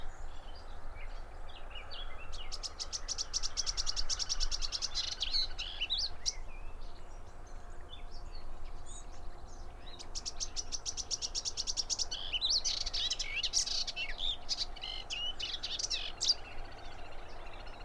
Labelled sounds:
Melodious Warbler (Hippolais polyglotta)
- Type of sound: song
- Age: adult
- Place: Arrondissement de Rochefort (near Saint-Denis-d'Oléron), Charente-Maritime, Nouvelle-Aquitaine, France
- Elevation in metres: 0
- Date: 2022-07-02 06:30